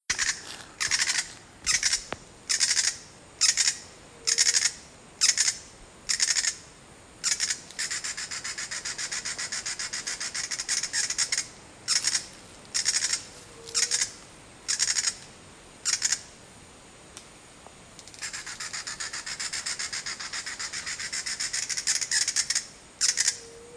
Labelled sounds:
White-headed Wren (Campylorhynchus albobrunneus)
- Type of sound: song
- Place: Quebrada Felix, Provincia de Darién, Panama
- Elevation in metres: 30
- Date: 2020-02-28 16:58